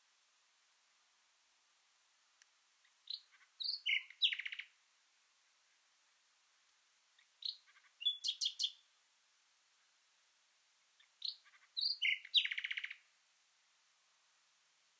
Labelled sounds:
Common Nightingale (Luscinia megarhynchos)
- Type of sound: song